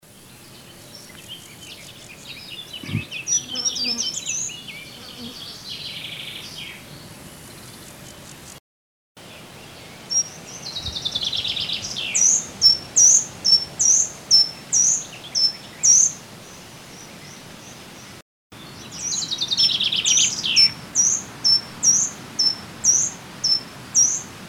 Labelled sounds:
Short-toed Treecreeper (Certhia brachydactyla)
- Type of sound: song (natural) and calls (after playback)
- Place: La Grande Bougreliére, Pays de la Loire, France
- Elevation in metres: 100
- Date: 2010-07-15 09:15